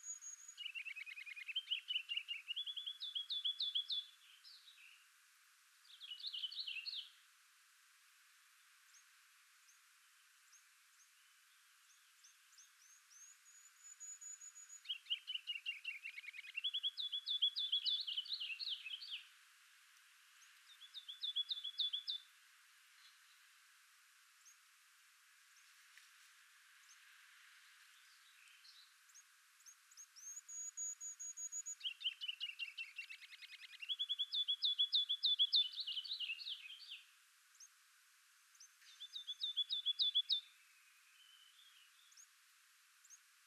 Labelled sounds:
Ruby-crowned Kinglet (Corthylio calendula)
- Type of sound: song